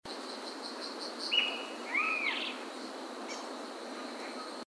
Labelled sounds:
Squirrel Cuckoo (Piaya cayana)
- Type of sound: call
- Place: Jardin Botanico Santa Cruz, Bolivia
- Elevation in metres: 400
- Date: 2008-09-08 10:30
- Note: A single 'chi-qua' call from an unseen bird in semi-deciduous Chiquitano woodland